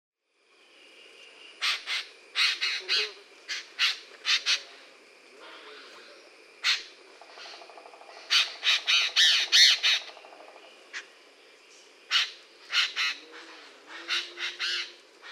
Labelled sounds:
Jungle Babbler (Argya striata)
- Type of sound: call
- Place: Thattekad--The Hornbill Camp, Ernakulam County, Kerala, India
- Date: 2017-04-11 12:00